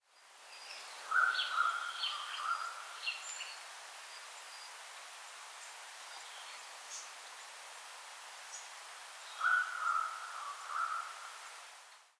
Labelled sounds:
Pied Currawong (Strepera graculina)
- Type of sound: song
- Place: Berowra, New South Wales, Australia
- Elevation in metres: 180
- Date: 2013-07-02 16:30
- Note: Recording modified: high-pass filtering, noise removal